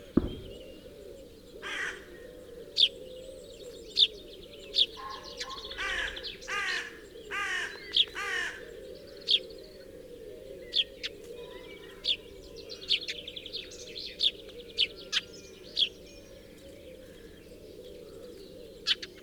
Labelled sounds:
Eurasian Tree Sparrow (Passer montanus)
- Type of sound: call